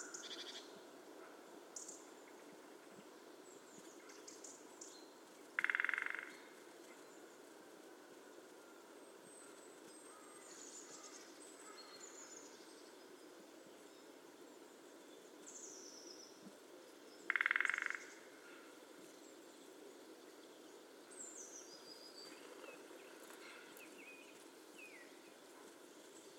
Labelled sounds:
Great Spotted Woodpecker (Dendrocopos major)
- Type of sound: drumming